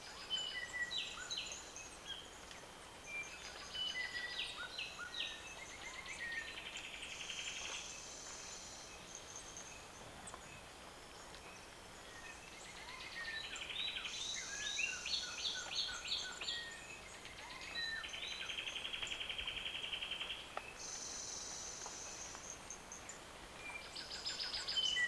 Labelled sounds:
Sepia-brown Wren (Cinnycerthia olivascens)
- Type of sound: song